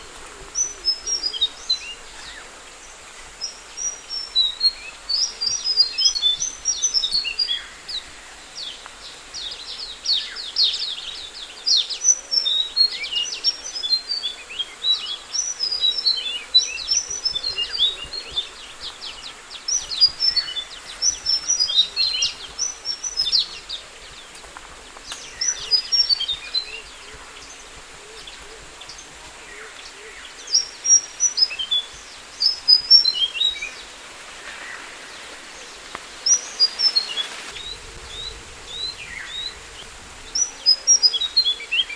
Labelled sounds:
Arafura Fantail (Rhipidura dryas)
- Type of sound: call, song
- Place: Tanahjampea island, Indonesia
- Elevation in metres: 90
- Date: 2014-10-07 11:00